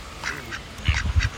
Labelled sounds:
Mallard (Anas platyrhynchos)
- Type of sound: call
- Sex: male
- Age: adult
- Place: Ostholstein (near Bad Schwartau), Schleswig-Holstein, Germany
- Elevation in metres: 0
- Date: 2021-06-24 16:30